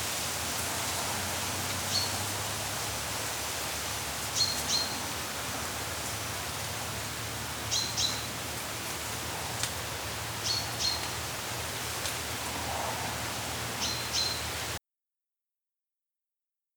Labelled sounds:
Great Tit (Parus major)
- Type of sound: call